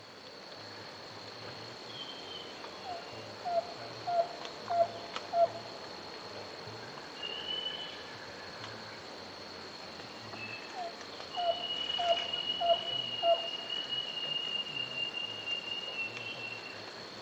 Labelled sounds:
White-lored Antpitta (Hylopezus fulviventris)
- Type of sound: song
- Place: Wildsumaco, 5km NW Guagua Sumaco, Napo, Ecuador
- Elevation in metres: 1200
- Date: 2013-07-06 07:00
- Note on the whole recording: Singing from roadside bushes and some trees in secondary habitat with pastures. Later seen by others at this site. Second record for the Wildsumaco lodge list. Considerably higher than stated in Birds of Ecuador (to 750m)